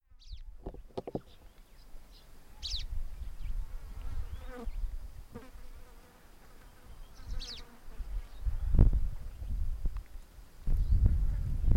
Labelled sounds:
Yemen Serin (Crithagra menachensis)
- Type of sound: call, flight call
- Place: Tawi Atayr, Dhofar Governorate, Oman
- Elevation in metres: 650
- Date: 2018-12-02 15:30
- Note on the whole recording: Calls from small group of c5 birds, perched very closely on low bushes up the hill from the sinkhole. Finally flying and calling as doing so at 1:16. Long periods of silence and wind hum cut out